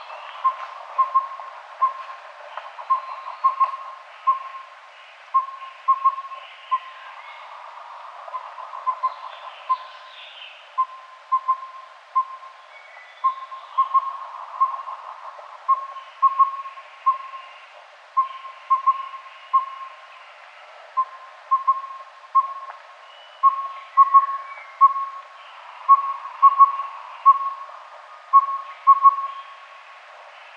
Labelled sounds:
Collared Owlet (Taenioptynx brodiei)
- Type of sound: song
- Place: Above Khellong, India
- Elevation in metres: 900
- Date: 2024-02-21 07:30